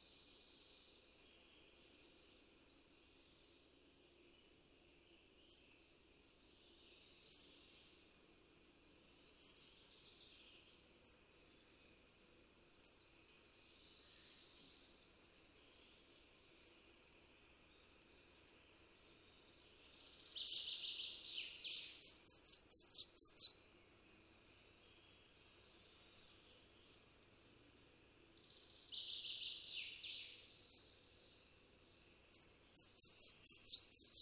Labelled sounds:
Red-breasted Flycatcher (Ficedula parva)